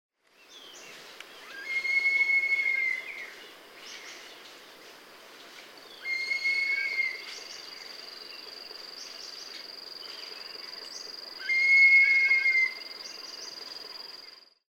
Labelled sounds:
Bonelli's Eagle (Aquila fasciata)
- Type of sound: call
- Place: Corbett NP, Uttaranchal, India
- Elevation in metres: 600
- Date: 2019-04-09 16:00
- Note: ID certainty 60%. This whistle was heard together with cackling calls of Oriental Pied Hornbill. ID based on similarity with XC395837